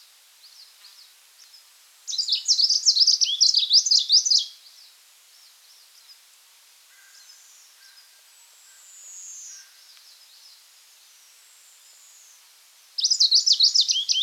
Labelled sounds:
Two-barred Warbler (Phylloscopus plumbeitarsus)
- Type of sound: song